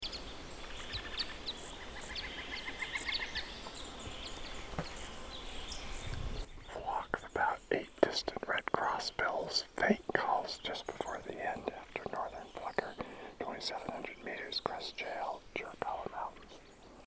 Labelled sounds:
Red Crossbill (Loxia curvirostra)
- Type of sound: flight call
- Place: Crest Trail, Chiricahua Mountains, United States
- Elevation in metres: 2700
- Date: 2008-07-17
- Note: ID as "Type 5 & ?" courtesy of Craig Benkman; recording No 2 of crossbills made today